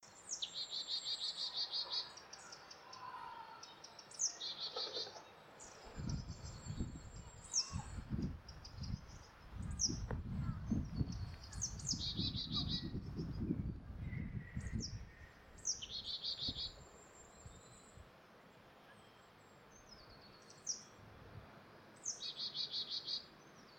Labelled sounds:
Marsh Tit (Poecile palustris)
- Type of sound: call
- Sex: male
- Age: adult
- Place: Hamburg, Hamburg, Germany
- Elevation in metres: 10
- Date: 2019-03-22 16:00